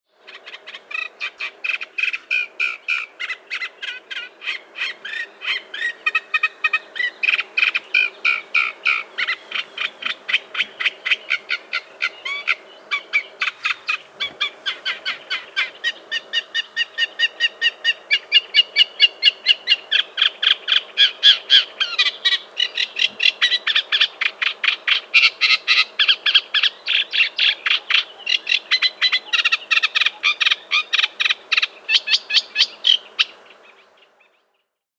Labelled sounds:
Eurasian Reed Warbler (Acrocephalus scirpaceus)
- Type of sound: song
- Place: Stange, Hedmark, Norway
- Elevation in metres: 150
- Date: 2019-06-29 22:52